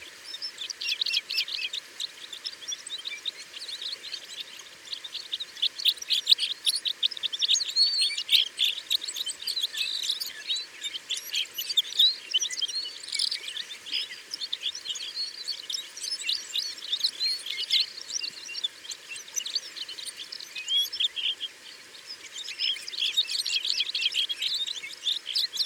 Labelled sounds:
Red Crossbill (Loxia curvirostra)
- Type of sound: song